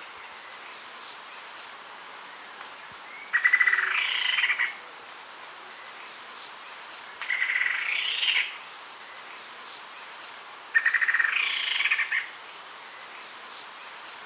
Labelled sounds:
Rusty-winged Antwren (Herpsilochmus frater)
- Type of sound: song